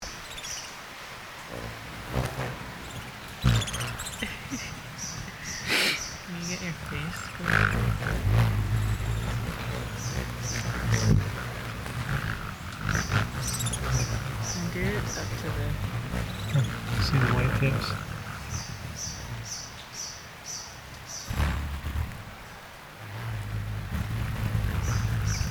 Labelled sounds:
White-booted Racket-tail (Ocreatus underwoodii)
- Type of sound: call
- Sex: male
- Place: Tandayapa Bird Lodge, Pichincha, Ecuador
- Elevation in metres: 1800
- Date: 2017-11-16 15:00
- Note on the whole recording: About 1ft away, wing whirr and two males fighting near feeders